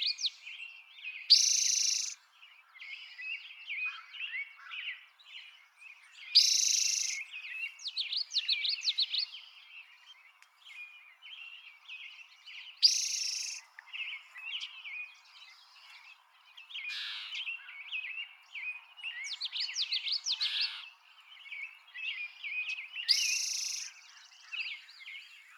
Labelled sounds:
Spotted Towhee (Pipilo maculatus)
- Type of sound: trill